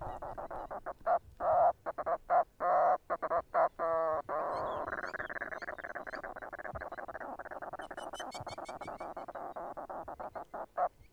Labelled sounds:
Slender-billed Prion (Pachyptila belcheri)
- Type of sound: song